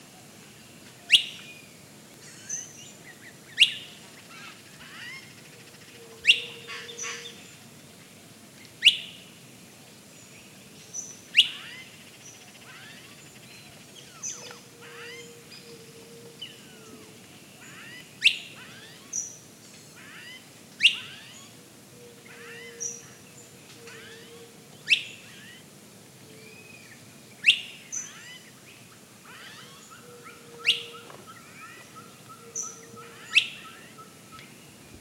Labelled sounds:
Nutting's Flycatcher (Myiarchus nuttingi)
- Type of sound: call
- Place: Playa de Oro Road, Colima, Mexico
- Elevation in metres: 0
- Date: 2002-03-28 08:00
- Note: ID certainty 90%. (Archiv. tape 143 side A track 32 seq. A)